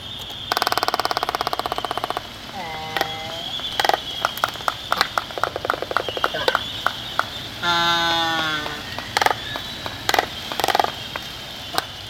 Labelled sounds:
Laysan Albatross (Phoebastria immutabilis)